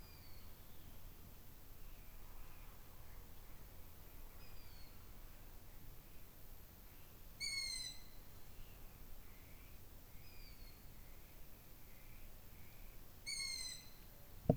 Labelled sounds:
Long-eared Owl (Asio otus)